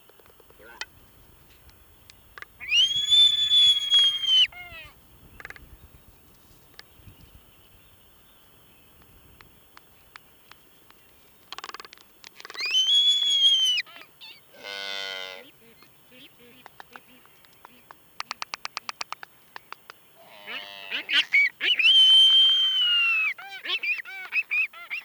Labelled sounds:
Black-footed Albatross (Phoebastria nigripes)
- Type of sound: call